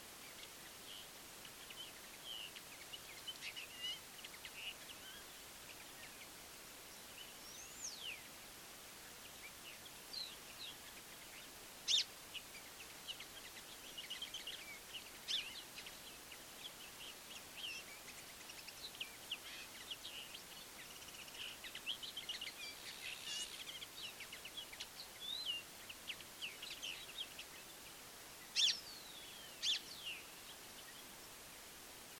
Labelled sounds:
Spanish Sparrow (Passer hispaniolensis)
- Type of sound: call